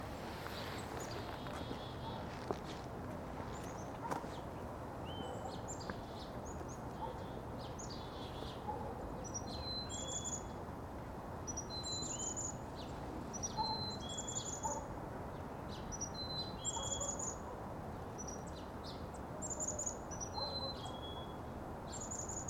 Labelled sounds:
Black-capped Chickadee (Poecile atricapillus)
- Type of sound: call, song
- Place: Fort Collins, Larimer County, Colorado, United States
- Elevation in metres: 1600
- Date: 2017-01-11 09:00
- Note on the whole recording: Songs and calls from a loose flock of chickadees in a residential neighborhood. Of particular interest is a warbler-like chip note issued by a chickadee (seen) in the recording between 00:20 and 01:33 in the clip (very clear, for example, at 1:13)